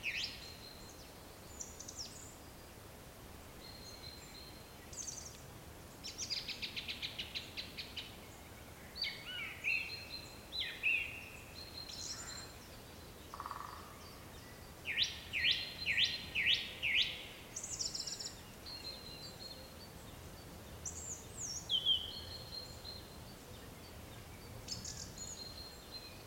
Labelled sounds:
Song Thrush (Turdus philomelos)
- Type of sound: song